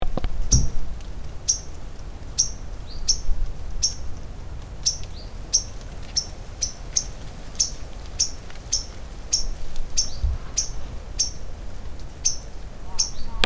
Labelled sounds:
Northern Waterthrush (Parkesia noveboracensis)
- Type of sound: call
- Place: Sandy Point, South Abaco, Bahamas
- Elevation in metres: 0
- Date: 2014-12-07 11:00